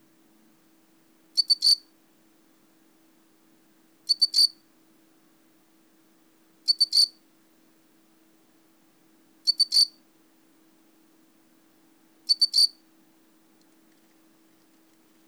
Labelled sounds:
Truljalia versicolor
- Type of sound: calling song